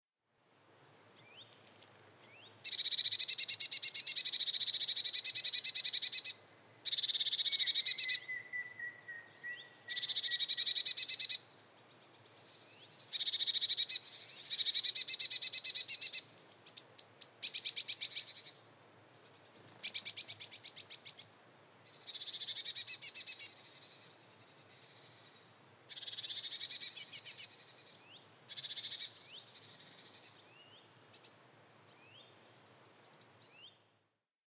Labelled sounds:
Eurasian Blue Tit (Cyanistes caeruleus)
- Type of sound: call
- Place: Gysinge area, Sweden
- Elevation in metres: 60
- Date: 2014-03-02 07:30